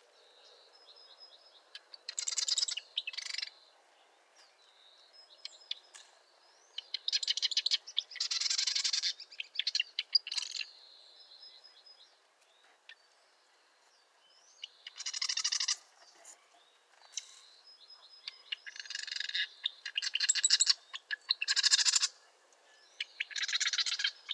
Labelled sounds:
Marsh Wren (Cistothorus palustris)
- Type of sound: song